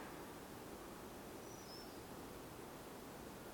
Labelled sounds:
Common Sandpiper (Actitis hypoleucos)
- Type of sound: call, flight call, nocturnal flight call
- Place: Filey, North Yorkshire, England, United Kingdom
- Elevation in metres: 40
- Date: 2022-05-03 00:49